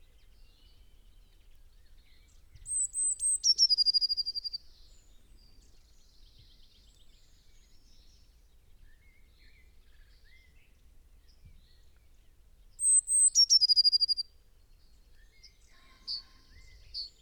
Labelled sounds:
Eurasian Blue Tit (Cyanistes caeruleus)
- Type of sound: song
- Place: Ryedale District (near Helperthorpe), North Yorkshire, England, United Kingdom
- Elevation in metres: 80
- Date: 2016-04-03 06:17